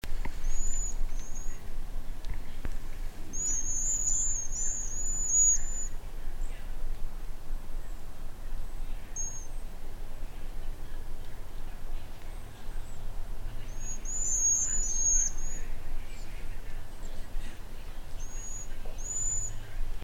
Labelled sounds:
Cedar Waxwing (Bombycilla cedrorum)
- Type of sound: call
- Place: Jocelyn Hill, Highlands, Vancouver Island, BC, Canada
- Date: 2013-01-19 13:27